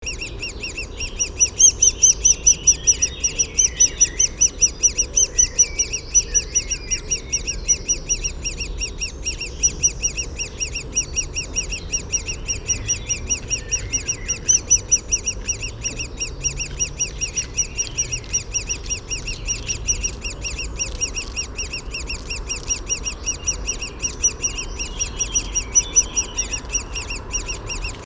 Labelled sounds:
Great Spotted Woodpecker (Dendrocopos major)
- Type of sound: call
- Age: juvenile
- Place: Paris, Paris, Île-de-France, France
- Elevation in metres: 50
- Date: 2013-06-14 08:00
- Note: nest